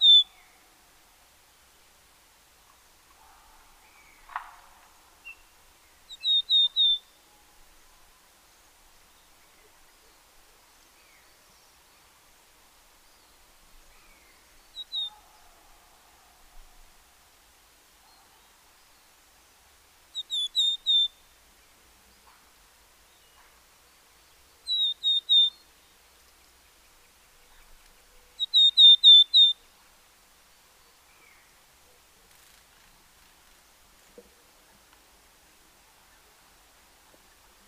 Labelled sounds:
Willow Tit (Poecile montanus)
- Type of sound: song